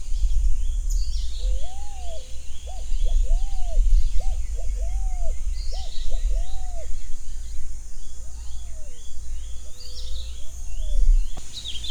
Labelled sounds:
Pale-vented Pigeon (Patagioenas cayennensis)
- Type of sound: song
- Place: Pipeline Road, Soberania National Park, Panama
- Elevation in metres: 70
- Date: 2018-07-03 06:28